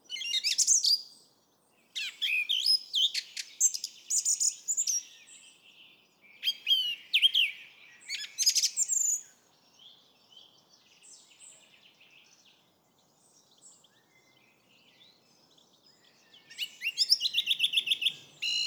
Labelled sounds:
Song Thrush (Turdus philomelos)
- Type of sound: song